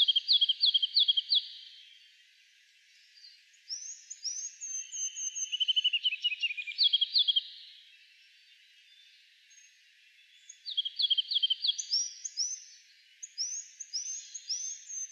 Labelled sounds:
Ruby-crowned Kinglet (Corthylio calendula)
- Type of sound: song